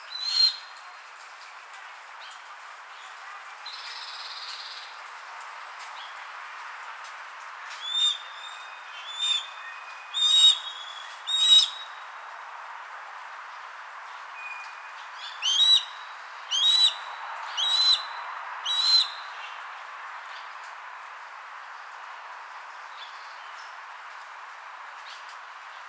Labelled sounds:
Harris's Hawk (Parabuteo unicinctus)
- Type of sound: call